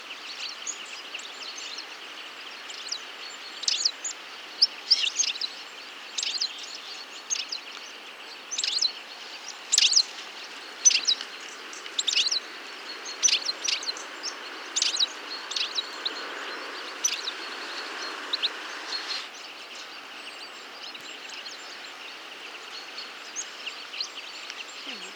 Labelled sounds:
European Goldfinch (Carduelis carduelis)
- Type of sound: aberrant, flight call
- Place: Arrondissement de Quimper (near Cléden-Cap-Sizun), Finistere, Brittany, France
- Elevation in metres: 40
- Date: 2023-10-30 08:30